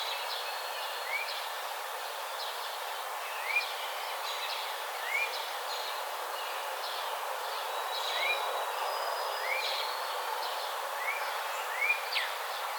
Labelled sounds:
Northern Cardinal (Cardinalis cardinalis)
- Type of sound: dawn song
- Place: Rahway, Union County, New Jersey, United States
- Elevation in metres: 10
- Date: 2021-04-14 04:00